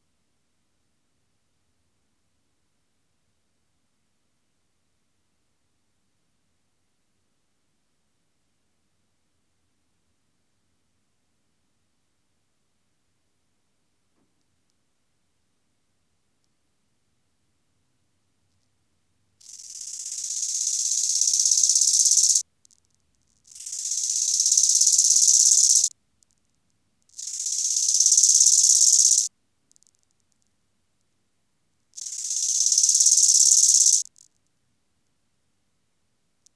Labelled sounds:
Chorthippus biguttulus
- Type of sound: calling song